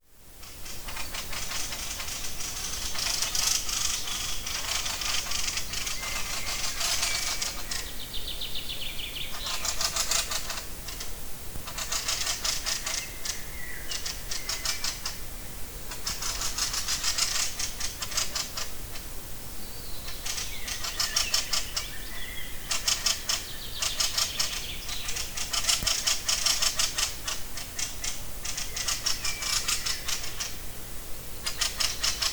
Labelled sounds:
Fieldfare (Turdus pilaris)
- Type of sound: alarm call
- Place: Oznobishino, Selivanovsky District, Vladimirskaya oblast', Russian Federation
- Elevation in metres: 123
- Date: 2020-05-23 20:00
- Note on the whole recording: • two individuals calling in 10-15 m distance from each other • normalized only • longer recording available